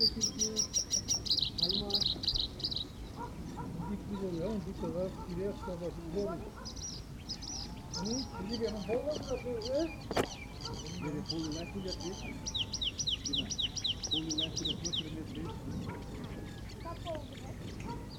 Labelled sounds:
Bluethroat (Luscinia svecica)
- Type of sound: song